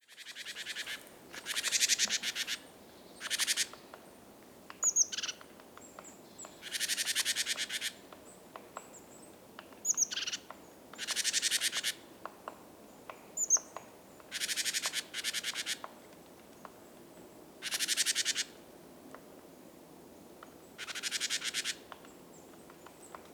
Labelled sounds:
Great Tit (Parus major)
- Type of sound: alarm call, imitation, mimicry of a crested tit., mimicry/imitation
- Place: Gmina Suszec, pszczyński, śląskie, Poland
- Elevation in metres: 260
- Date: 2020-12-19 09:53